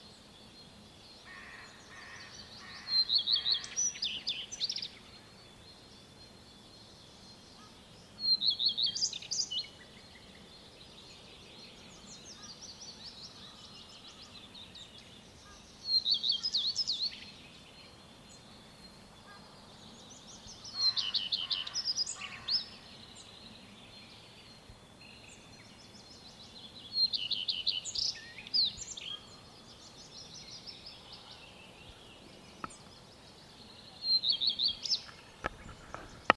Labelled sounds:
Common Redstart (Phoenicurus phoenicurus)
- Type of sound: song